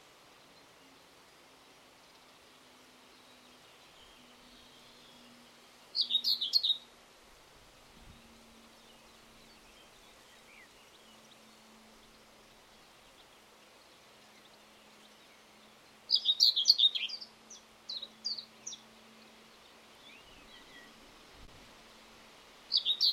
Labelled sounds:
Common Whitethroat (Curruca communis)
- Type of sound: song